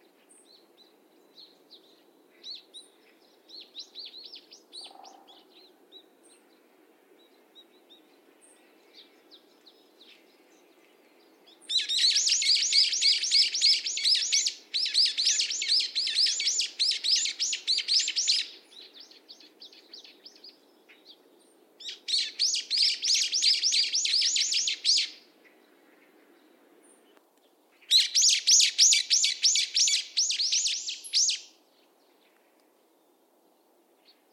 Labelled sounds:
Brown-eared Bulbul (Hypsipetes amaurotis)